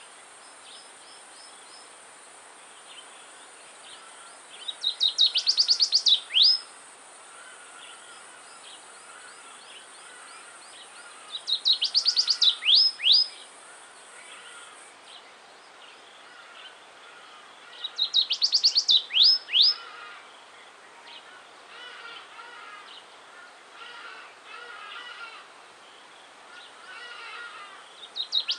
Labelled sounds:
Striped Pipit (Anthus lineiventris)
- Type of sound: song